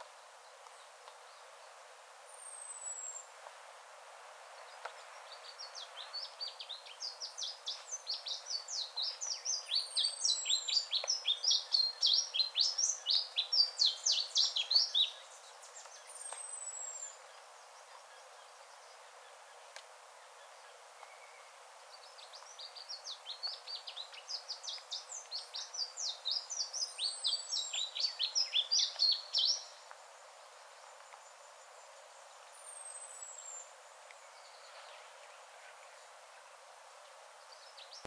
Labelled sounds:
Buff-breasted Mountain Tanager (Dubusia taeniata)
- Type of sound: song